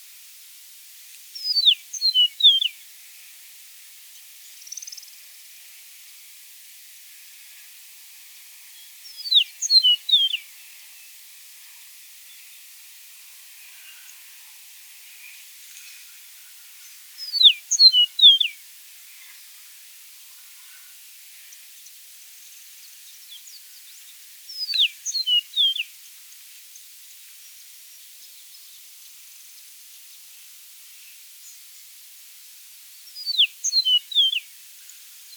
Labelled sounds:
Eastern Meadowlark (Sturnella magna)
- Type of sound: song
- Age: adult
- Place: Topolobampo, Ahome, Sinaloa, Mexico
- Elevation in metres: 40
- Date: 2020-04-08 07:00